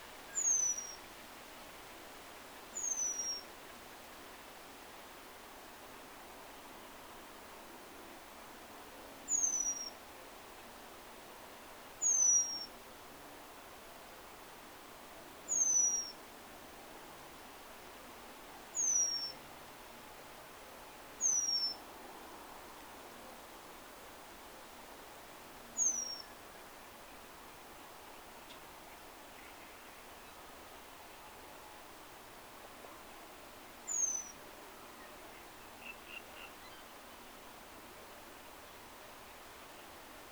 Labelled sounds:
Eurasian Penduline Tit (Remiz pendulinus)
- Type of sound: call